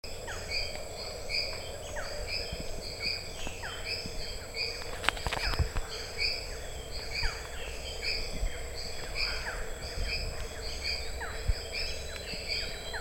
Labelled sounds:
Barred Forest Falcon (Micrastur ruficollis)
- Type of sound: song
- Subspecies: concentricus
- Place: Tucurui dam, right bank of the lake, Brazil
- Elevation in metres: 80
- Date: 2006-11-25 06:30
- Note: terra firme forest fragment